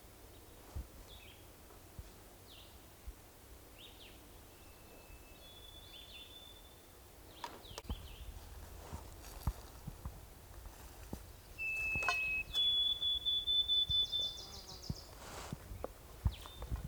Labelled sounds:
White-throated Sparrow (Zonotrichia albicollis)
- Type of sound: song